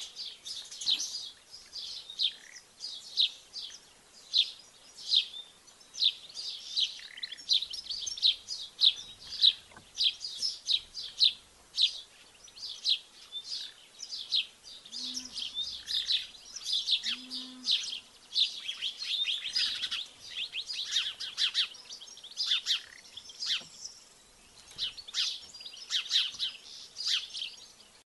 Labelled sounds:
House Sparrow (Passer domesticus)